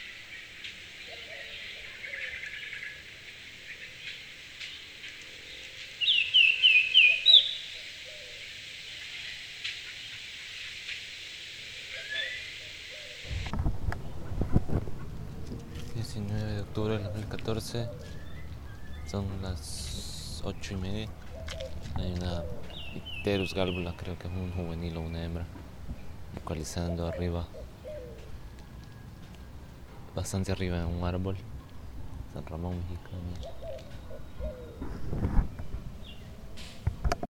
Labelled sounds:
Baltimore Oriole (Icterus galbula)
- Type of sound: song